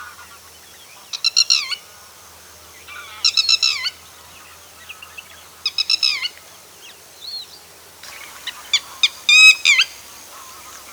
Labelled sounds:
Red-wattled Lapwing (Vanellus indicus)
- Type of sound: call
- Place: Keoladeo National Park, Bharatpur, Rajasthan, India
- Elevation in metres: 170
- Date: 1986-02-12 11:40
- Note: One wading in pond southwest of Keoladeo Temple